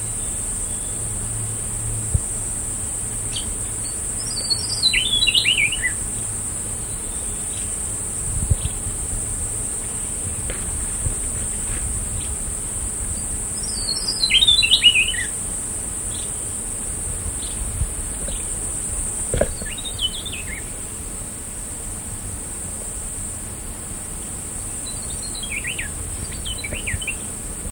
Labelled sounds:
Javan Tesia (Tesia superciliaris)